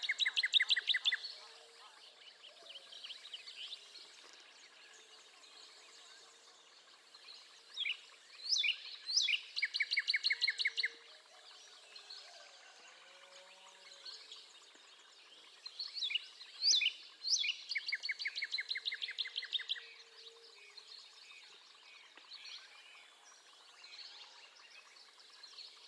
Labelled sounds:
Northern Cardinal (Cardinalis cardinalis)
- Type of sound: song